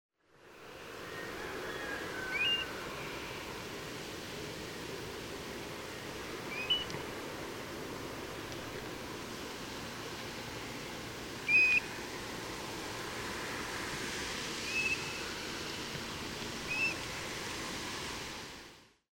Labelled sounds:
European Golden Plover (Pluvialis apricaria)
- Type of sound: flight call
- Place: Uitkerkse polders, West-Vlaanderen, Belgium
- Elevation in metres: 0
- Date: 2020-09-09 08:30